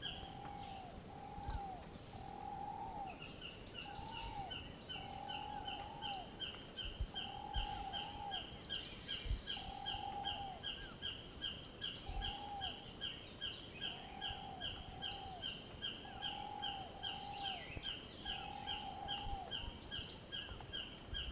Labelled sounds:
Choco Tapaculo (Scytalopus chocoensis)
- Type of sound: song